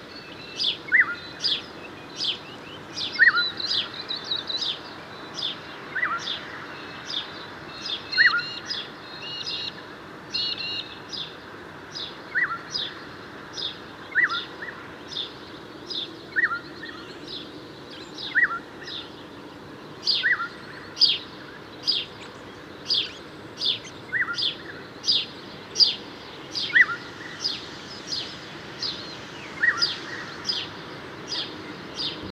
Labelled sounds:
Little Friarbird (Philemon citreogularis)
- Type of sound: call